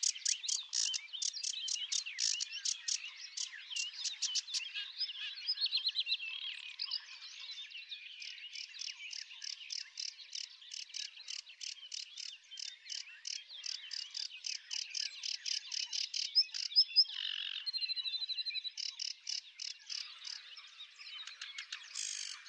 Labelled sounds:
Sedge Warbler (Acrocephalus schoenobaenus)
- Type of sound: song